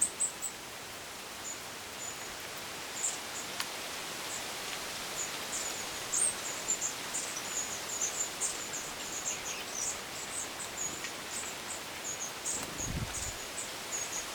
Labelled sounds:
Long-tailed Tit (Aegithalos caudatus)
- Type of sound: call